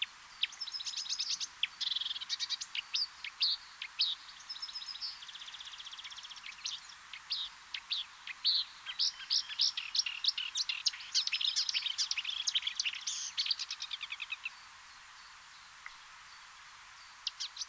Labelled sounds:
Marsh Warbler (Acrocephalus palustris)
- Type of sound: song